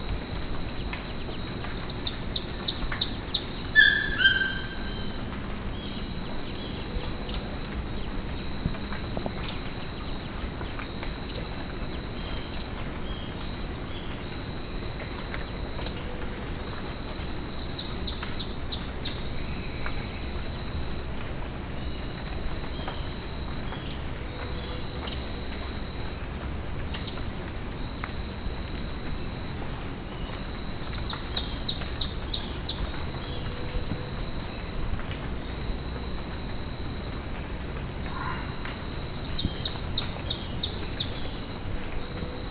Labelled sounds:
Black-throated Antbird (Myrmophylax atrothorax)
- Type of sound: song
- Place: Manaus, Amazonas, Brazil
- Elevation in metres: 70
- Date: 2016-07-08 07:30